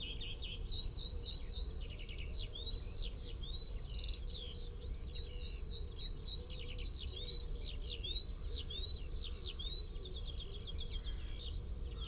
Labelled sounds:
Eurasian Skylark (Alauda arvensis)
- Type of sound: song